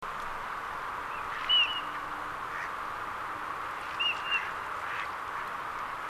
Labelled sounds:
American Black Duck (Anas rubripes)
- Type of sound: whistle
- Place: Palmyra, NJ, United States
- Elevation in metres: 0
- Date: 2012-01-24 08:00